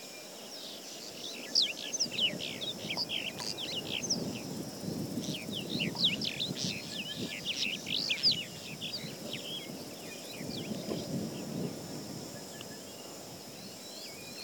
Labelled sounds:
Mountain Wheatear (Myrmecocichla monticola)
- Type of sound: call
- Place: Prynnsberg, Groblershoop, Northern Cape, South Africa
- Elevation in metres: 1100
- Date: 2018-01-23 11:30